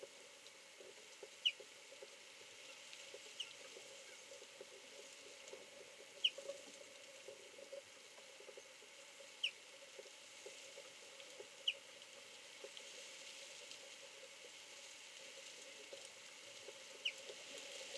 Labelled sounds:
European Greenfinch (Chloris chloris)
- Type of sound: call
- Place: Tacumshin Lake (East End), County Wexford, Ireland
- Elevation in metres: 0
- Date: 2024-02-03 16:30